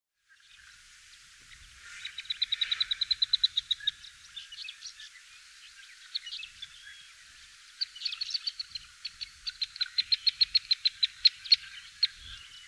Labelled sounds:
Dark-winged Miner (Geositta saxicolina)
- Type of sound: call
- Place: Junin Lake, Junín, Peru
- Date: 2008-08-01 07:15
- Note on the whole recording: ID certainty 90%. (Archiv. tape 535 side A track 51 seq. A)